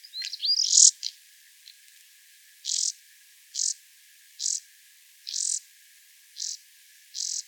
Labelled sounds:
European Stonechat (Saxicola rubicola)
- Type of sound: call, song
- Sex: male
- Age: adult
- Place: Vitrolles, Bouches-du-Rhône, Provence-Alpes-Côte d'Azur, France
- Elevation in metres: 160
- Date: 2020-05-14 21:00
- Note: Bass cut 1500 Hz